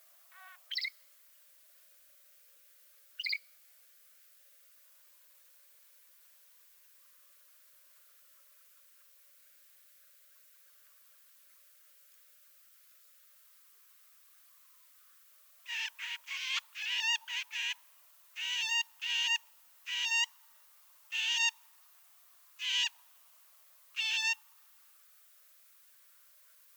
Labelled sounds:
Loggerhead Shrike (Lanius ludovicianus)
- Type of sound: song